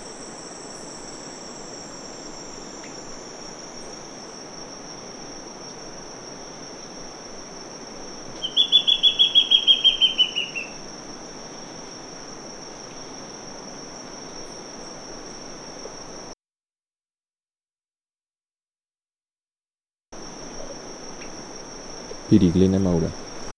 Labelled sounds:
Western Fire-eye (Pyriglena maura)
- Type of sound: song